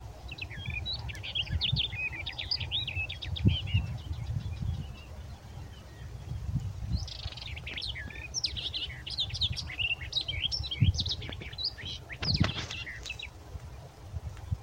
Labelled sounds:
Barred Warbler (Curruca nisoria)
- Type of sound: song
- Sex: male
- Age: adult
- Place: Velika Kopanica, Općina Velika Kopanica, Brodsko-posavska županija, Croatia
- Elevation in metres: 90
- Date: 2020-05-22 07:30